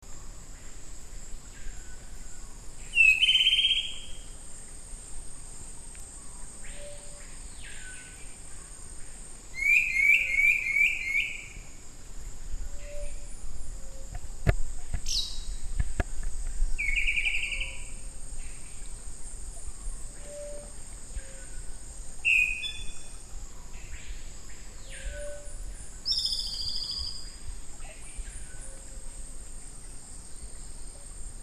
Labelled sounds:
Lawrence's Thrush (Turdus lawrencii)
- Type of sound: song
- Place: Mitu, Vaupes, Colombia
- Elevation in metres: 170
- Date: 2012-01-11 12:00
- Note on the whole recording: Natural vocalizations